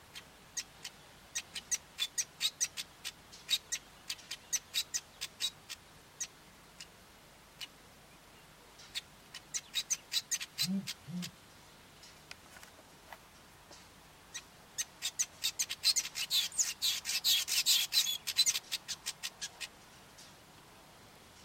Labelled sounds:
Cape Weaver (Ploceus capensis)
- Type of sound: song